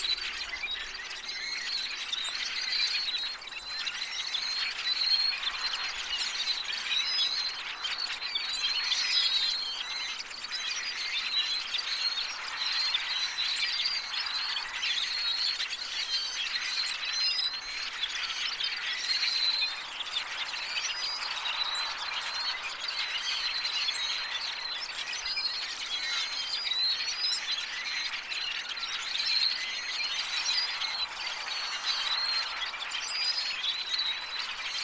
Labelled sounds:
Rusty Blackbird (Euphagus carolinus)